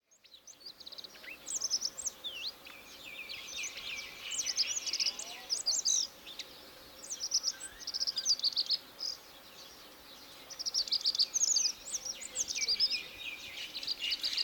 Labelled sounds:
Radde's Accentor (Prunella ocularis)
- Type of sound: song
- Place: Wadi Shees Park, United Arab Emirates
- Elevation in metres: 480
- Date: 2022-02-14 09:00
- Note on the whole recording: Two cuts taken 1-2 mins apart of over-wintering bird in small, busy park. Singing from small cliff with ornamental vegetation and from ground whilst foraging in flowerbed. High pass filter (1000Hz / 6db) applied